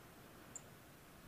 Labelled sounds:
Song Thrush (Turdus philomelos)
- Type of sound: nocturnal flight call
- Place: IJsselstein, IJsselstein, Utrecht, Netherlands
- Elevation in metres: 0
- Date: 2020-10-04 03:27